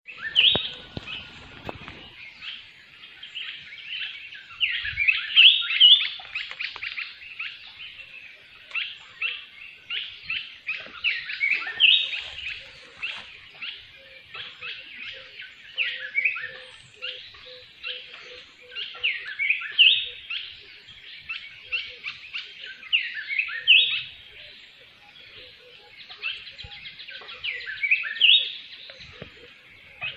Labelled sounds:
African Hill Babbler (Sylvia abyssinica)
- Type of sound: song
- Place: Loitokitok forest near the outward bound school, Kenya
- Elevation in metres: 1800
- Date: 2021-05-12 8:47